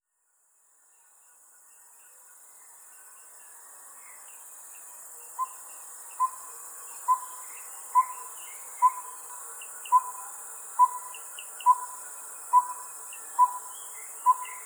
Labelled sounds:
Red-rumped Tinkerbird (Pogoniulus atroflavus)
- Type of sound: song
- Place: Gola Rainforest NP, Sierra Leone
- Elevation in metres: 280
- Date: 2023-02-02 08:33